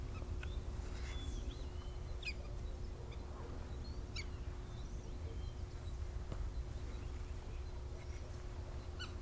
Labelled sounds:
Grey Monjita (Nengetus cinereus)
- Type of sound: song
- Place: Botucatu, São Paulo, Brazil
- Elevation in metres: 850
- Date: 2018-04-13 09:30